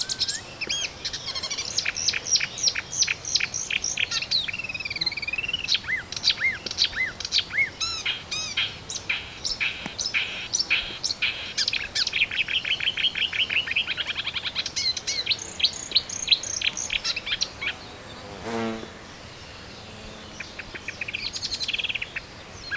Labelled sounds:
Marsh Warbler (Acrocephalus palustris)
- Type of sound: song